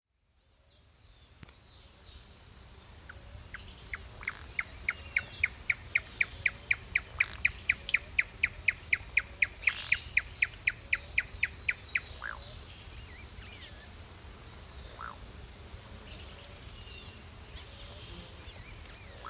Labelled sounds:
Maranon Crescentchest (Melanopareia maranonica)
- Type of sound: song
- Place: near Jaen, Peru
- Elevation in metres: 500
- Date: 2006-02-22 16:00